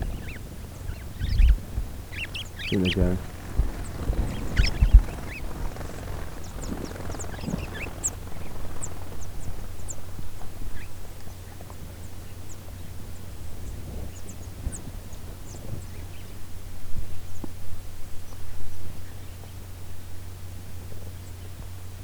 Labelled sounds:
Ash-breasted Sierra Finch (Geospizopsis plebejus)
- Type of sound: song
- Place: Caracollo, La Paz, BO, Bolivia
- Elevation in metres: 3900
- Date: 2005-12-11 06:45
- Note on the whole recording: track T657. Habitat: Xerophytic puna gully. Weather: Clear, sunny. Perch height: 1m. Distance to observer: 12m. Id-ed by: Sight. Sex of main vocalizer: ?. Number vocalizing: 1